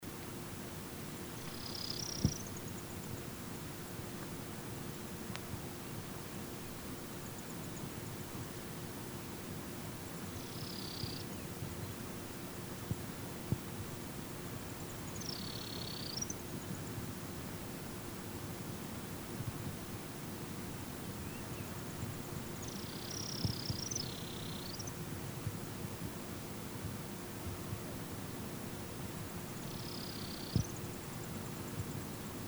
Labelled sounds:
Cream-winged Cinclodes (Cinclodes albiventris)
- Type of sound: song
- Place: Lima: near Pueblo Quichas north of Oyón, Peru
- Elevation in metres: 4100
- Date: 1987-02-25
- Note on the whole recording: Ref. tape 2A 110-121